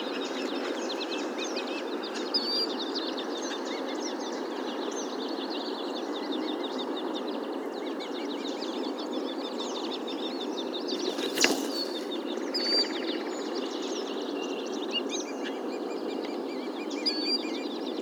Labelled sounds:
Western Osprey (Pandion haliaetus)